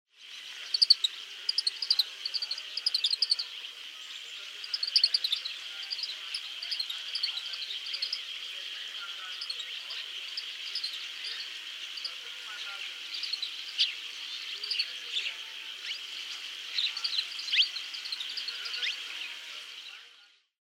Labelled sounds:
Yellow-breasted Greenfinch (Chloris spinoides)
- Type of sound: call
- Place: Pangot, Uttarakhand, India
- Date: 2019-04-11 17:00